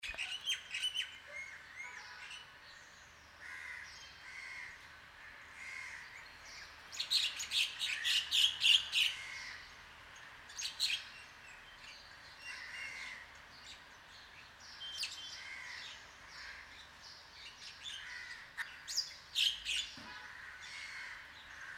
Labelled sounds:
Jungle Myna (Acridotheres fuscus)
- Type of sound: call, song
- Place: Panjim city, North Goa, Goa, India
- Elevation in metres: 30
- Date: 2016-12-02 07:40